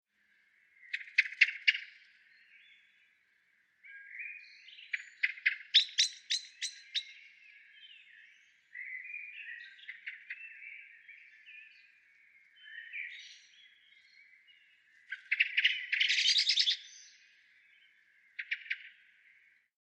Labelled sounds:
Common Blackbird (Turdus merula)
- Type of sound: alarm call
- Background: (Achtergrond: zingende Merels)
- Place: Merelbeke (tuin), Oost-Vlaanderen, Belgium
- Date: 2007-04-15 20:50